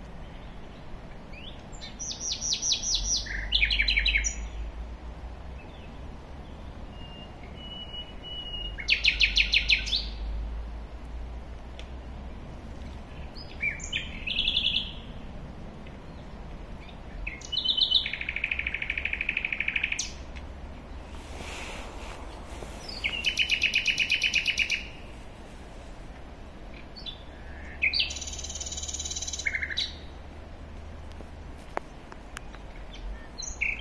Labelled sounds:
Common Nightingale (Luscinia megarhynchos)